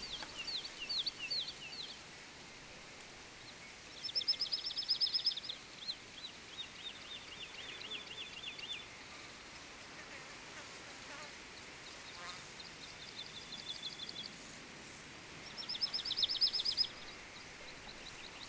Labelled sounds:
Woodlark (Lullula arborea)
- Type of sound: song